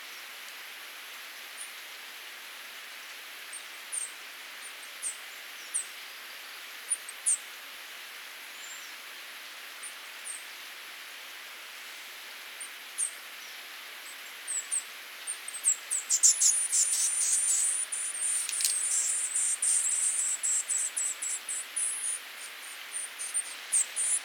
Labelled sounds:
Rifleman (Acanthisitta chloris)
- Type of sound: call
- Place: Mount Aspiring National Park, Westland District, West Coast, New Zealand
- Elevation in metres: 1000
- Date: 2014-01-05 09:00